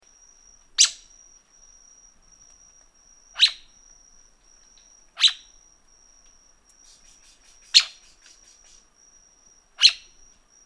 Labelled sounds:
Chestnut-crowned Gnateater (Conopophaga castaneiceps)
- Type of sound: call
- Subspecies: chapmani
- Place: Tepui Trail, Cabañas Yankuam, Zamora-Chinchipe, Ecuador
- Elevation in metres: 1630
- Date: 2011-08-12 09:50